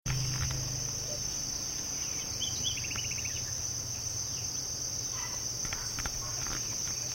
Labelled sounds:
House Wren (Troglodytes aedon)
- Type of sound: call
- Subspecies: musculus
- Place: Brazil Viçosa, Minas Gerais, Brazil
- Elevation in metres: 800
- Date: 2011-04-14 09:30